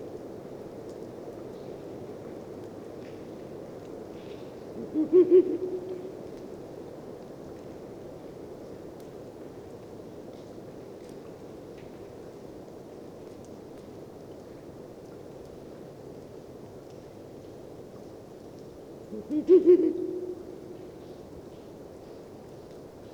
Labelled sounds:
Ural Owl (Strix uralensis)
- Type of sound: song